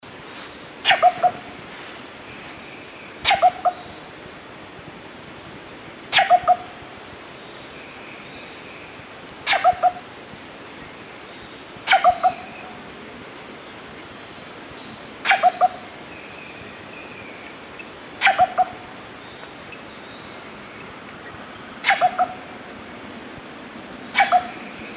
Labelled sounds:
Philippine Coucal (Centropus viridis)
- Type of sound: alarm call
- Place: Pagbilao, Quezon, Calabarzon, Philippines
- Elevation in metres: 170
- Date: 1985-04-16 07:20
- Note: One in small tree at edge of forest at Buena Vista